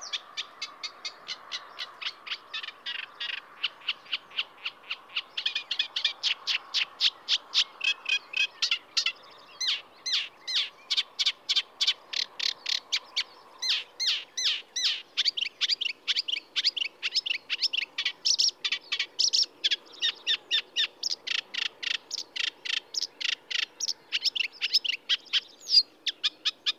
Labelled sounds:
Eurasian Reed Warbler (Acrocephalus scirpaceus)
- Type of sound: song